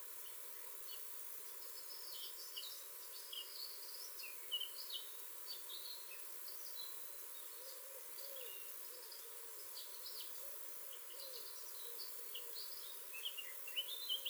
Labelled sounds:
Eurasian Blackcap (Sylvia atricapilla)
- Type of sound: song